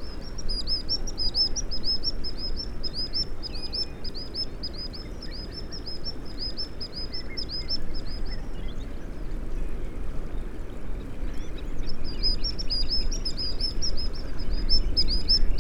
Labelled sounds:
Common Sandpiper (Actitis hypoleucos)
- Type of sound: song